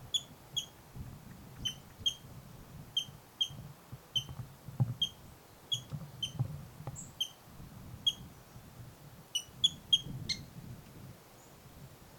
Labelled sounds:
Water Rail (Rallus aquaticus)
- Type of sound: call